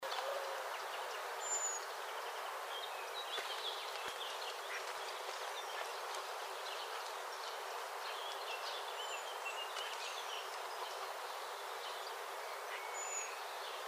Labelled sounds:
Common Blackbird (Turdus merula)
- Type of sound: alarm call
- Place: parque del alamillo, sevilla, andalucía, Spain
- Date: 2015-04-15